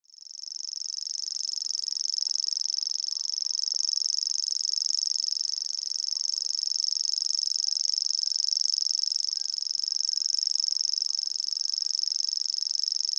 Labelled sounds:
Common Grasshopper Warbler (Locustella naevia)
- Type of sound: song
- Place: Hornborgasjön, Västra Götaland County, Sweden
- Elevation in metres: 120
- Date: 2017-05-24 23:48